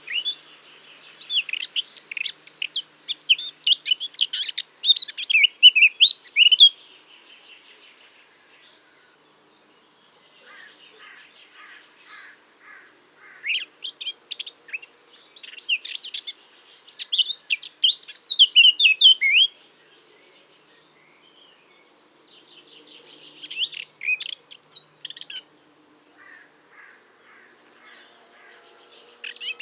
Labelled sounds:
Eurasian Blackcap (Sylvia atricapilla)
- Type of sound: song